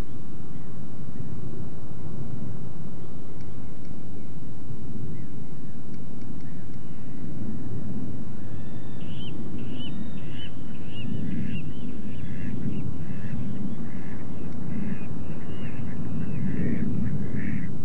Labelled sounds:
Garganey (Spatula querquedula)
- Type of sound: nocturnal flight call